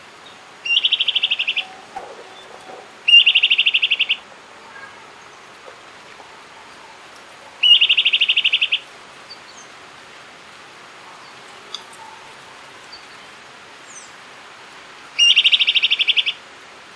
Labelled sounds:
Bran-colored Flycatcher (Myiophobus fasciatus)
- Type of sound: song
- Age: adult
- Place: Goiânia, Goiás, Fazenda Lageado, Brazil
- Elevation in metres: 900
- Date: 2022-07-01 10:24